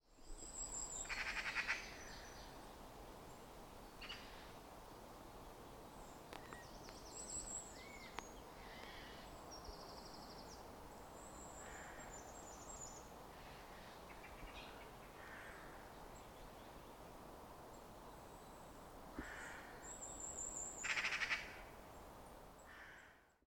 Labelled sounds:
Eurasian Magpie (Pica pica)
- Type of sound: call
- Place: Lurgan, Craigavon, Northern Ireland, United Kingdom
- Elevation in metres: 60
- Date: 2021-07-05 06:00
- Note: Natural calls, with natural spacing, from bird in dense trees on garden edge. Not seen. Also Goldcrest calling and singing